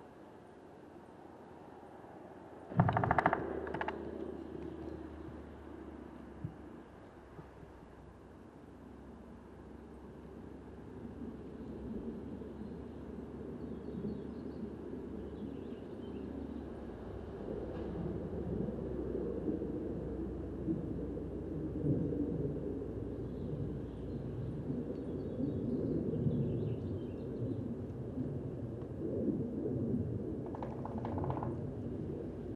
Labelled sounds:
American Three-toed Woodpecker (Picoides dorsalis)